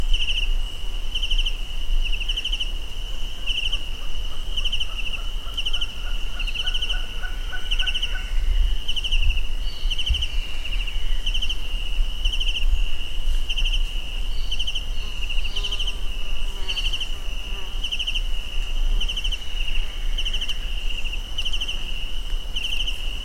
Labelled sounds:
White-collared Kite (Leptodon forbesi)
- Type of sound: song
- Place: Serra do Urubu, Pernambuco, Brazil
- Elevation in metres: 550
- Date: 2016-05-19 07:30
- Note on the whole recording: The kite had given to previous songs, each spaced by about 40 seconds. The birds have been seen on this top of the hill by park guards a few times, where they suspect a pair has a nest